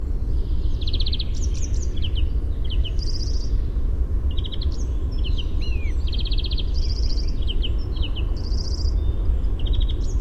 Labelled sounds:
European Greenfinch (Chloris chloris)
- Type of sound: song
- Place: Tyresta National Park, Sweden
- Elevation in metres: 20
- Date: 2012-03-28
- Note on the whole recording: Singing male